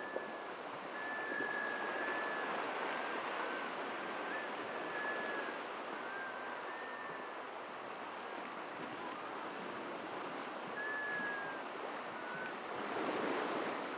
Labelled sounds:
Black Scoter (Melanitta americana)
- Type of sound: song